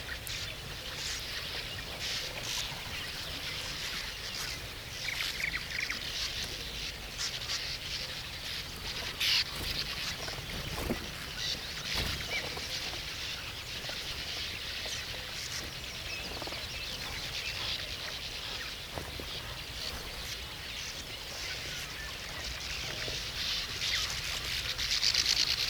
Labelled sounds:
Sand Martin (Riparia riparia)